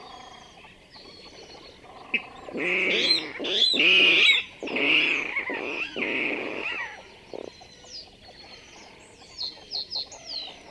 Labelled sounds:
Water Rail (Rallus aquaticus)
- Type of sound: song
- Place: Häcklebergsviken, Trögden, Uppsala län, Sweden
- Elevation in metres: 0
- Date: 2018-04-21 06:22